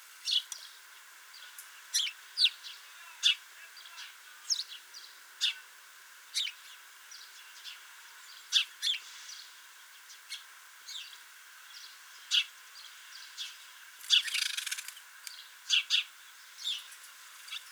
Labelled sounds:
Italian Sparrow (Passer italiae)
- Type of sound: call, song
- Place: Espace littoral dunaire protégé (near Bastia), Haute-Corse, Corse, France
- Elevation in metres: 0
- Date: 2024-04-06 07:00